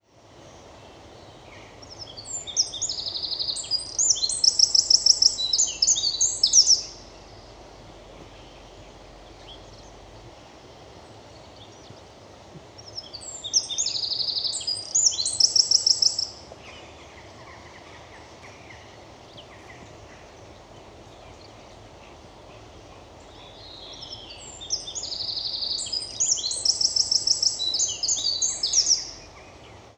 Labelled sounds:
Eurasian Wren (Troglodytes troglodytes)
- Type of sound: song
- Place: Baggböle, Umeå, Västerbottens län, Sweden
- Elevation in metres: 10
- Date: 2019-05-06 09:00